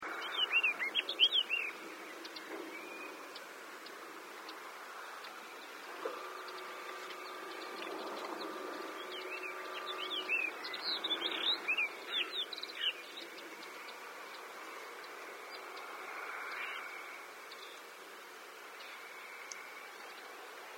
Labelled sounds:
Common Rock Thrush (Monticola saxatilis)
- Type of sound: song
- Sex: male
- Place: Serra de Rubió, Anoia, Catalunya, Spain
- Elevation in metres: 800
- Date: 2014-06-10 10:47